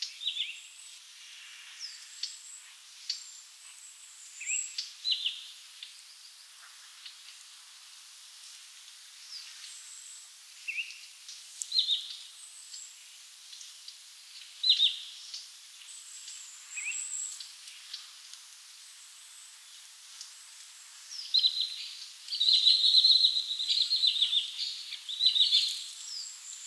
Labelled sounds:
Wood Sandpiper (Tringa glareola)